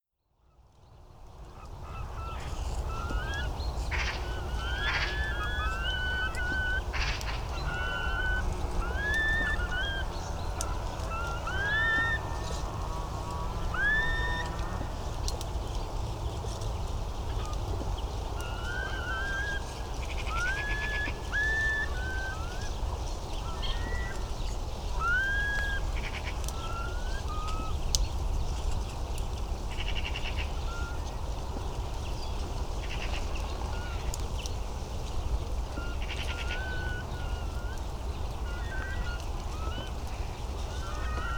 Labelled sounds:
Eurasian Curlew (Numenius arquata)
- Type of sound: call
- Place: Corigliano Calabro, Province of Cosenza, Calabria, Italy
- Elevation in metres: 0
- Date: 2022-01-19 10:52
- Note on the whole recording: A small wintering group that was feeding